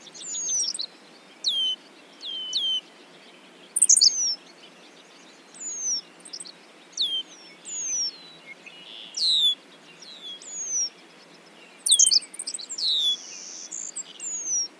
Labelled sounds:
Henslow's Sparrow (Centronyx henslowii)
- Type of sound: song